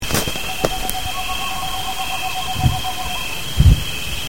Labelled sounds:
White-throated Screech Owl (Megascops albogularis)
- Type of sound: duet, song
- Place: Alto Cantagallos, San Vicente, Yariguies, Santander, 06°49’N, 73°22’W, Colombia
- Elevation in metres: 2400